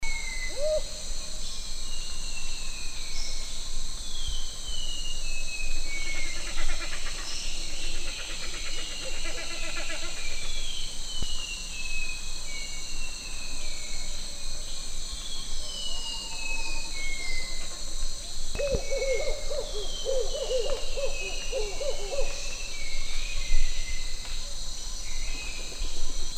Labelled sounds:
White-crowned Hornbill (Berenicornis comatus)
- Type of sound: call
- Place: Ulu Mudah, Kedah (nr Earth Lodge), Malaysia
- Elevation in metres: 120
- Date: 2011-11-13 07:35
- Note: same group as in XC95850. Two different call types on this track